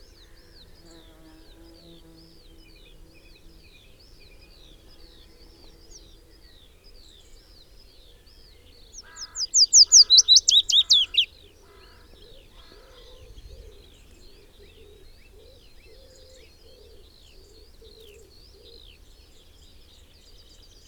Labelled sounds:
Willow Warbler (Phylloscopus trochilus)